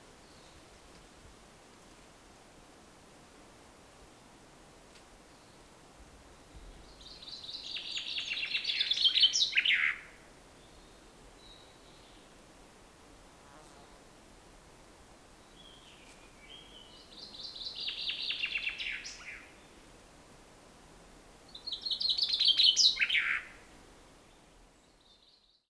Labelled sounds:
Common Chaffinch (Fringilla coelebs)
- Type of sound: song